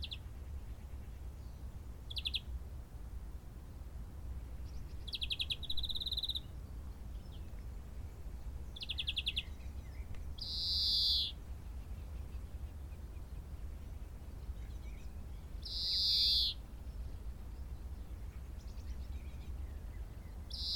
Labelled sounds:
European Greenfinch (Chloris chloris)
- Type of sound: song